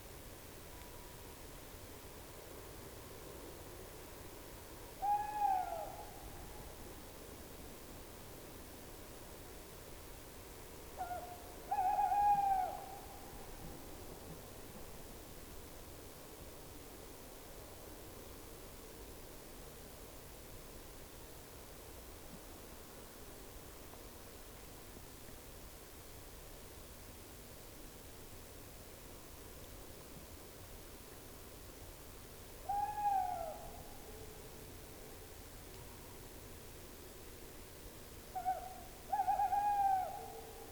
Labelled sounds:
Tawny Owl (Strix aluco)
- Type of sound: song